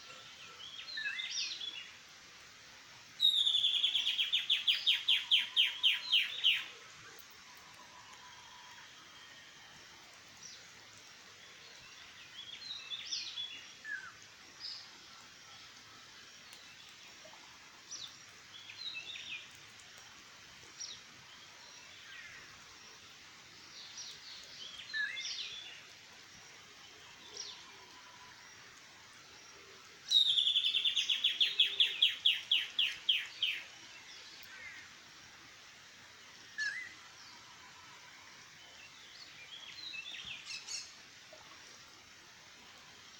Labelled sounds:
White-bellied Antbird (Myrmeciza longipes)
- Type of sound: song